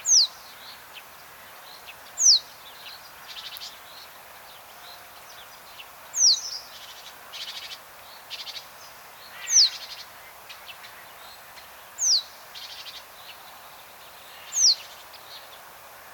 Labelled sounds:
Common Reed Bunting (Emberiza schoeniclus)
- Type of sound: call